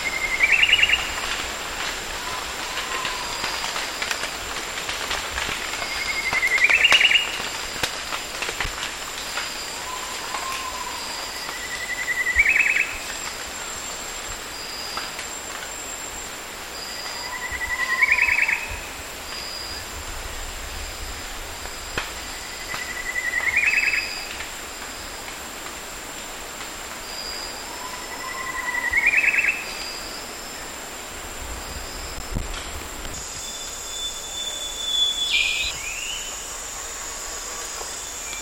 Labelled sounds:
Drab Whistler (Pachycephala griseonota)
- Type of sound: song